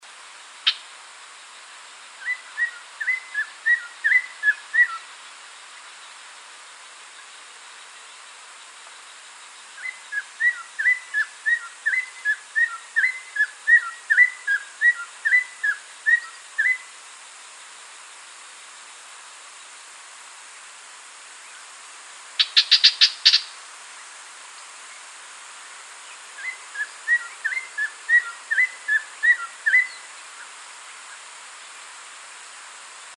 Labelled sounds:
Red-throated Ant Tanager (Habia fuscicauda)
- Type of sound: call, song
- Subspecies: fuscicauda
- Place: La Selva, Sarapiqui, Heredia, Costa Rica
- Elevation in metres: 50
- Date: 2005-03-11 14:00